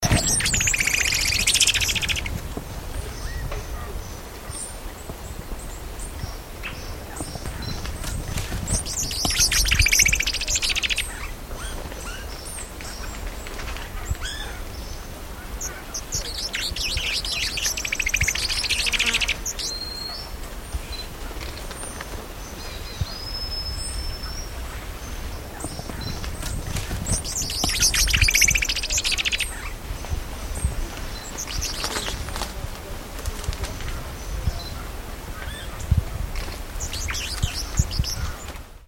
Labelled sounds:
Tepui Brushfinch (Atlapetes personatus)
- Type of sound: call
- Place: La Escalera, Bolívar, Venezuela
- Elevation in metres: 1400
- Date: 2015-02-11 09:00